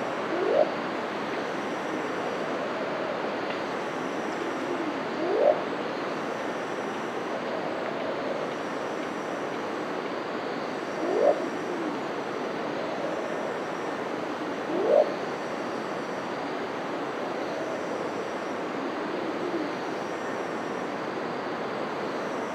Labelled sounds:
Green Imperial Pigeon (Ducula aenea)
- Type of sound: song